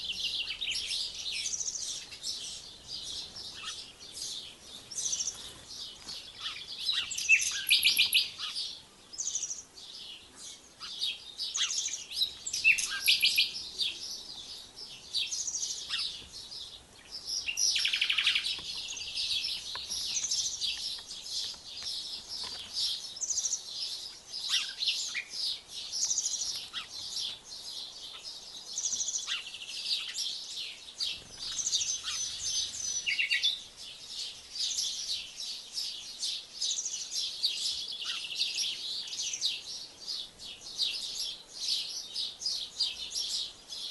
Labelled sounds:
House Sparrow (Passer domesticus)